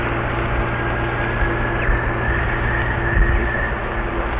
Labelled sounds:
Variegated Tinamou (Crypturellus variegatus)
- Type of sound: Song
- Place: 5km west of San Isidro, Bolivar, Venezuela
- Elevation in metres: 150
- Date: 1994-07-10